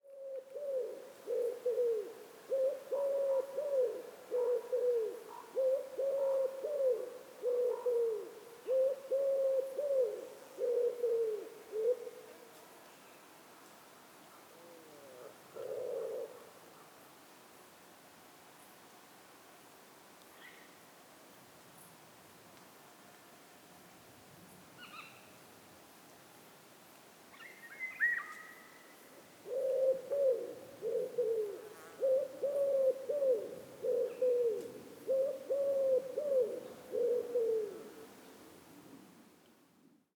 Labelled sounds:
Common Wood Pigeon (Columba palumbus)
- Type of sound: song
- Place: Gmina Krzemieniewo (near Bojanice), leszczyński, Wielkopolskie, Poland
- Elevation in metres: 100
- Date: 2021-08-08 19:50